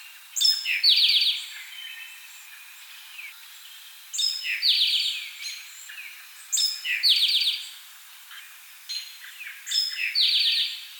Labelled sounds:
Eastern Towhee (Pipilo erythrophthalmus)
- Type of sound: song
- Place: Hendrix Habitat - Fairview, Williamson County, Tennessee, United States
- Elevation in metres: 260
- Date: 2020-05-30 06:30